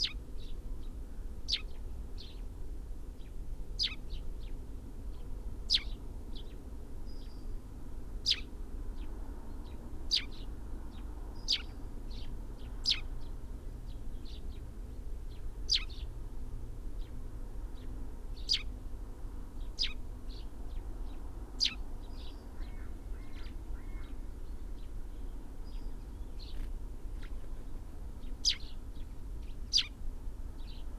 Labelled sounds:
Eurasian Tree Sparrow (Passer montanus)
- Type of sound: call